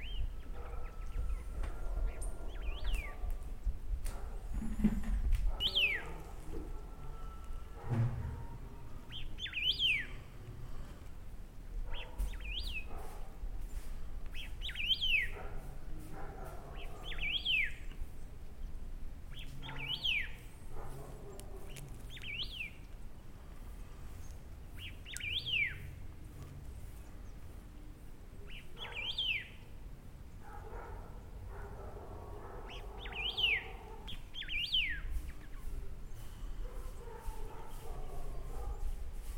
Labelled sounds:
Variegated Laughingthrush (Trochalopteron variegatum)
- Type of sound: call